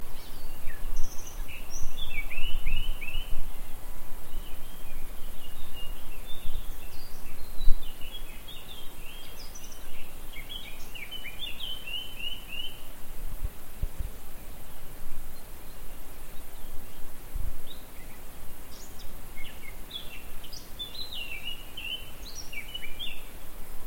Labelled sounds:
Eurasian Blackcap (Sylvia atricapilla)
- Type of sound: song
- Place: Selva, Levico Terme, Trentino, Italy
- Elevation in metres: 600
- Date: 2011-07-20 05:35
- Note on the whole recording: rather repetitive song, characteristic of Italian(?) populations